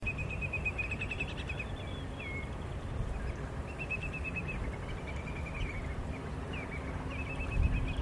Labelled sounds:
Eurasian Whimbrel (Numenius phaeopus)
- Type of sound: call
- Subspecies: variegatus
- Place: Jeram, Selangor, Malaysia
- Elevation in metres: 0
- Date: 2021-12-05 08:30